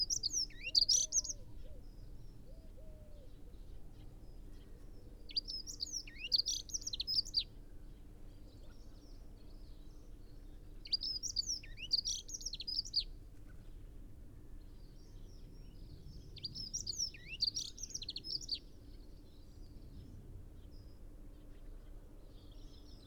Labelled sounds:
Dunnock (Prunella modularis)
- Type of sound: song
- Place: Ryedale District (near Helperthorpe), North Yorkshire, England, United Kingdom
- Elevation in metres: 80
- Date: 2018-02-26 05:45